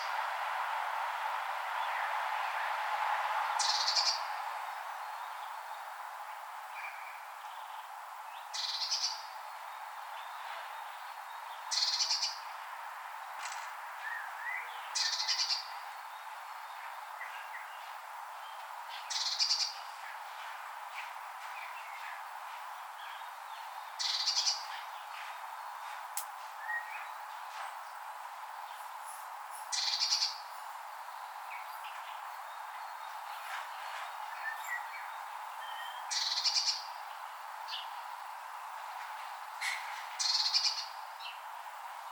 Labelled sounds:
Eurasian Blue Tit (Cyanistes caeruleus)
- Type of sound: call